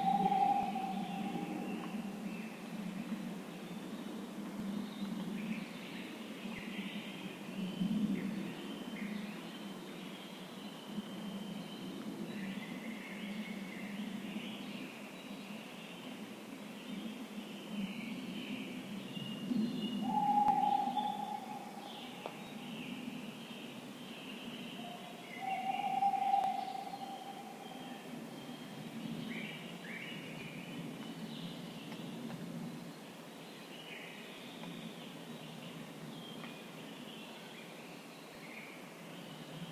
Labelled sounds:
Tawny Owl (Strix aluco)
- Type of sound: song